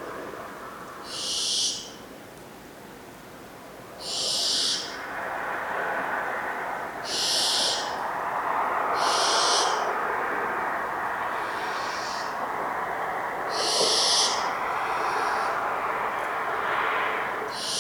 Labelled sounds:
Western Barn Owl (Tyto alba)